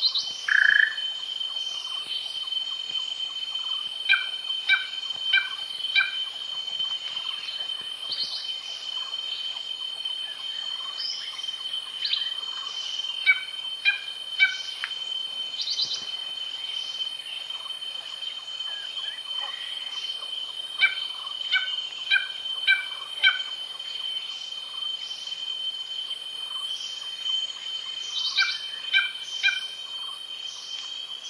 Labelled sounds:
Greater Racket-tailed Drongo (Dicrurus paradiseus)
- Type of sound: song